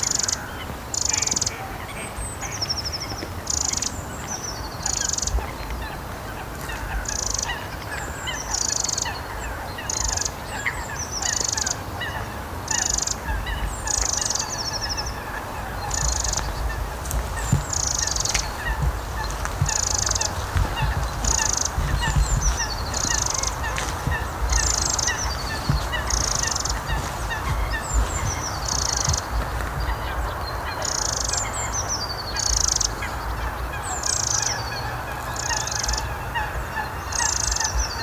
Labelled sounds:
Eurasian Wren (Troglodytes troglodytes)
- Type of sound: alarm call